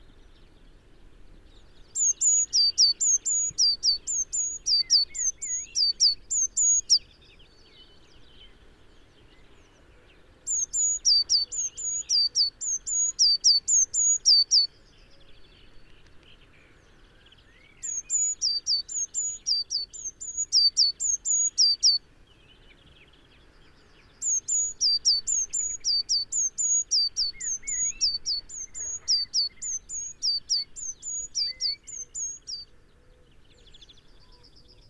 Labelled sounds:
Eurasian Blue Tit (Cyanistes caeruleus)
- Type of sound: call
- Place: Ryedale District (near Helperthorpe), North Yorkshire, England, United Kingdom
- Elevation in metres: 80
- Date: 2014-04-14 06:05